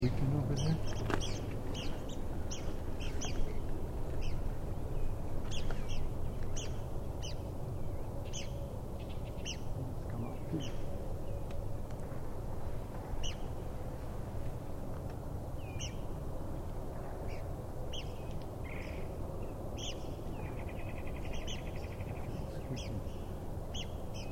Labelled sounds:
Red-cockaded Woodpecker (Leuconotopicus borealis)
- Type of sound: call
- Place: Babcock-Webb Wildlife Management Area, Punta Gorda, Florida, United States
- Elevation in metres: 10
- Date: 2011-12-30 07:00